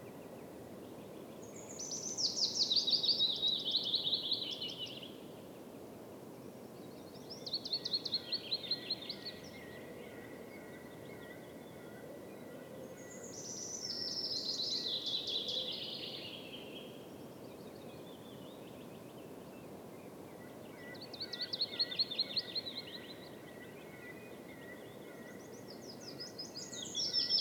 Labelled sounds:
Willow Warbler (Phylloscopus trochilus)
- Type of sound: song